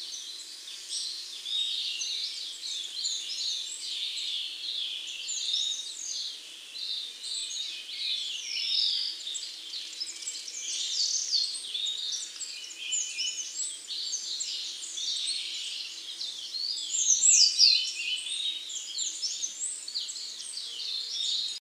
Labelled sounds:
Forest Canary (Crithagra scotops)
- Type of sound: call
- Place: Grootvaderbosch Nature reserve, Western Cape, South Africa
- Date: 2017-09-28 11:00
- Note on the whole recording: Calls of a small group feeding close to the ground inside the forest